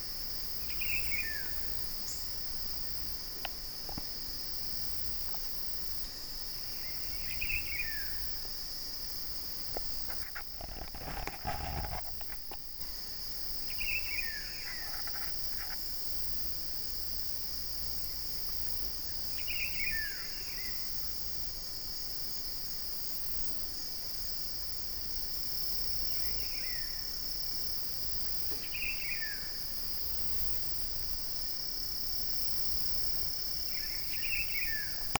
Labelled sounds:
Northern Golden Bulbul (Hypsipetes longirostris)
- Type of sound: call